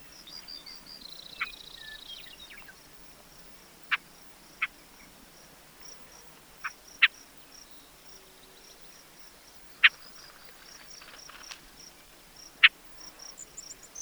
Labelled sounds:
Sage Thrasher (Oreoscoptes montanus)